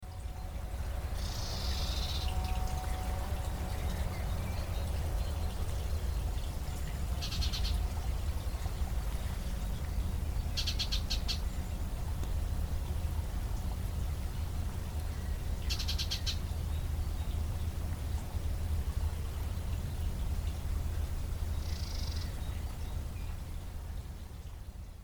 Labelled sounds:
Melodious Warbler (Hippolais polyglotta)
- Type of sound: alarm call
- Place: Marais de Lavours, Ain, France
- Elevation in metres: 240
- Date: 2012-05-23 11:00